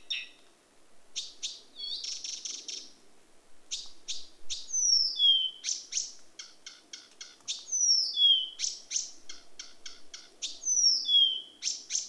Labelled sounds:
Blyth's Reed Warbler (Acrocephalus dumetorum)